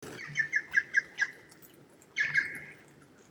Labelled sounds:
European Green Woodpecker (Picus viridis)
- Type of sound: call
- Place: Augsburg, Siebentischwald, east of past Behringer Hof, Germany
- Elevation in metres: 500
- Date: 2017-08-16 06:30